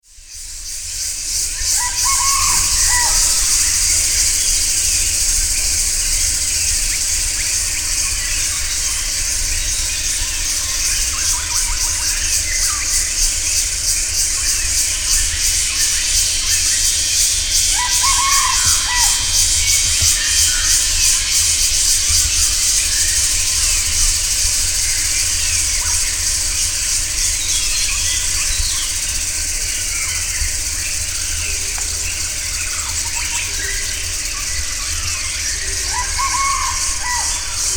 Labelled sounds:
Red Junglefowl (Gallus gallus)
- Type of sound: call
- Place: Upper Tendu Forest M, Jalpaiguri, West Bengal, India
- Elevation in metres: 180
- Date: 2018-05-05 08:30
- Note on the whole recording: Recorded from the first floor balcony of forest rest house in Chapramari Wildlife Sanctuary